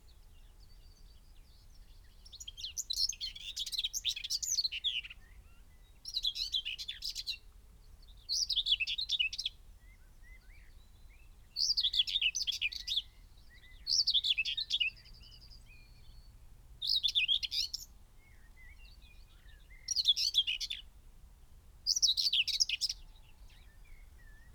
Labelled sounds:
Common Whitethroat (Curruca communis)
- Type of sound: song
- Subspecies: communis
- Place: Ryedale District (near Helperthorpe), North Yorkshire, England, United Kingdom
- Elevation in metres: 80
- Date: 2022-06-14 06:41